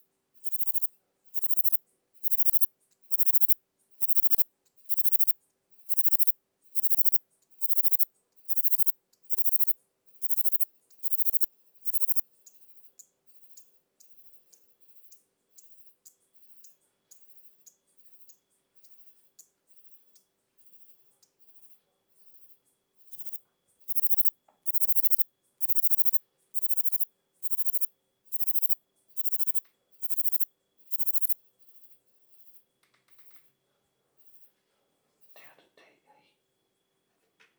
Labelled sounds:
Platycleis intermedia
- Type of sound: calling song